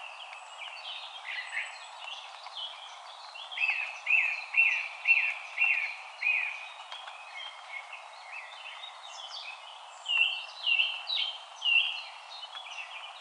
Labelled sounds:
Song Thrush (Turdus philomelos)
- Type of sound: song